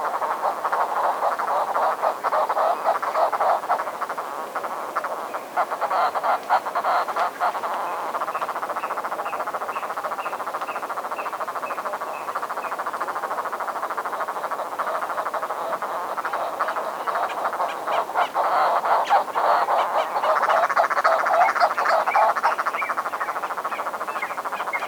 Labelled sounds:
Broad-billed Prion (Pachyptila vittata)
- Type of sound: song